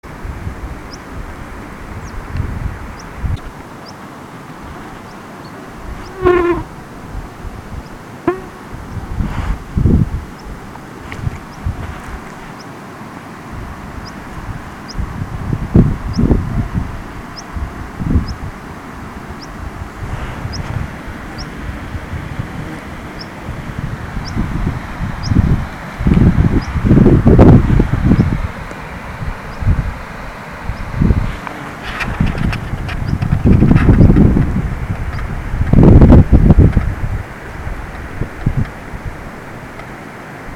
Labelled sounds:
Buff-bellied Pipit (Anthus rubescens)
- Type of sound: alarm call
- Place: Momskiy Natsional'nyy Ulus, Sakha Republic, Russian Federation
- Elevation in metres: 1200
- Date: 2021-06-29 08:30